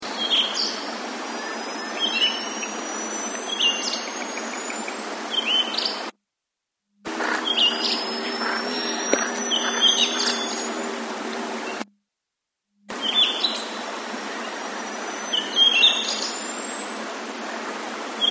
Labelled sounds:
Barred Fruiteater (Pipreola arcuata)
- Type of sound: long, rising whistles., very high-pitched
- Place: Old rd Cochabamba - V. Tunari, Camp 2; Carrasco NP, Cochabamba, Bolivia
- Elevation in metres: 2000
- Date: 1996-09-07 6:38
- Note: Not seen. Three calls, with one-minute long intervals removed. Originally identified as Band-tailed Fruiteater (Pipreola intermedia) on the Birds of Bolivia DVD, but the bird was not seen. This vocalization is rather similar to XC146993, which was visually identified as a male Barred Fruiteater